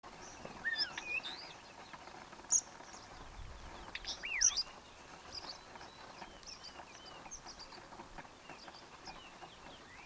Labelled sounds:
Water Pipit (Anthus spinoletta)
- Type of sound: call, flight call
- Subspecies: coutellii
- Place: Büzeyir, Lerik, Ardabil Province, Azerbaijan
- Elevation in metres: 1500
- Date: 2019-04-12 06:30